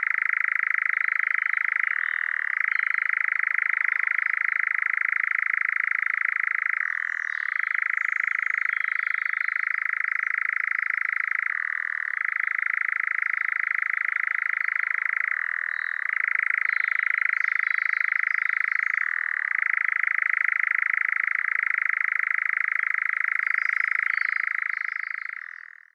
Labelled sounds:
European Nightjar (Caprimulgus europaeus)
- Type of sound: song